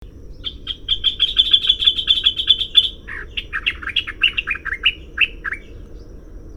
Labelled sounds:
White-browed Bulbul (Pycnonotus luteolus)
- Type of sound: call
- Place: Pilerne, Goa, India
- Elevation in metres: 50
- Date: 2013-01-10 08:00